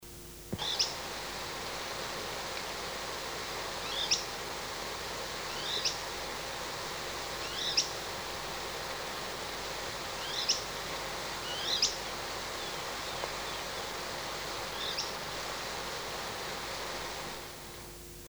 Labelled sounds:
Baird's Flycatcher (Myiodynastes bairdii)
- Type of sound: dawn song
- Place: Piura: Naupés, Peru
- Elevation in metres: 250
- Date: 1983-08-29